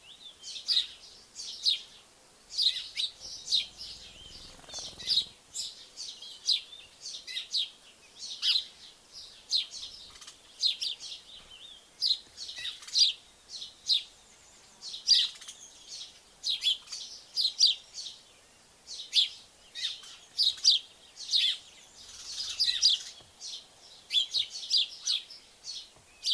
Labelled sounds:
House Sparrow (Passer domesticus)